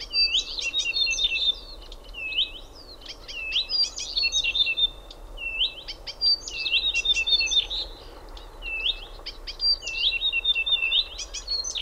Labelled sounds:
Blyth's Reed Warbler (Acrocephalus dumetorum)